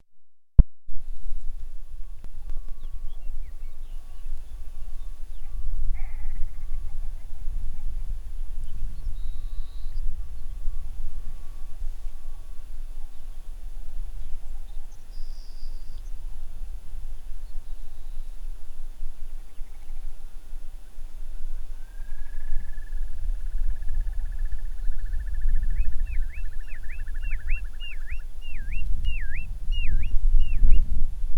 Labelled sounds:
Bristle-thighed Curlew (Numenius tahitiensis)
- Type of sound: call
- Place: Allen Creek, United States
- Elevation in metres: 300
- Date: 2011-05-21 22:50